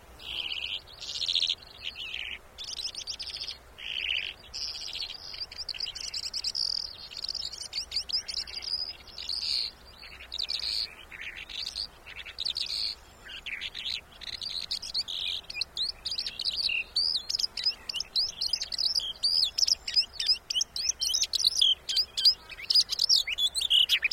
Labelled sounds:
Calandra Lark (Melanocorypha calandra)
- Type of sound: song